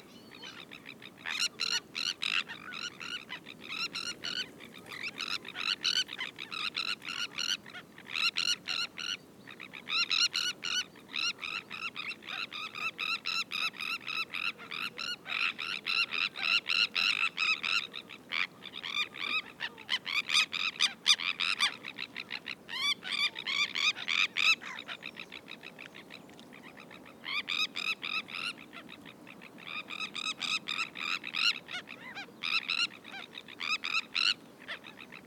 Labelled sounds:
Sandwich Tern (Thalasseus sandvicensis)